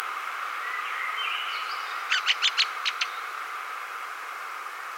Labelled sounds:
Ring Ouzel (Turdus torquatus)
- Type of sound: nocturnal flight call
- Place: Bremerhaven, Bremen, Germany
- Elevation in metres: 10
- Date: 2022-05-07 04:30